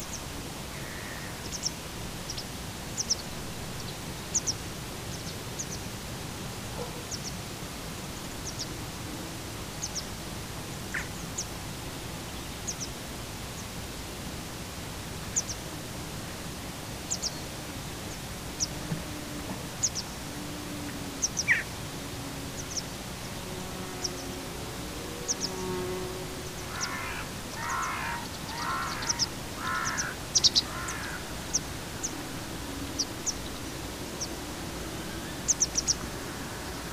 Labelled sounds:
Grey Wagtail (Motacilla cinerea)
- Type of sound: flight call
- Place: Ireland (near Ballyvoge), Cork, County Cork, Ireland
- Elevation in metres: 50
- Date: 2021-09-02 08:00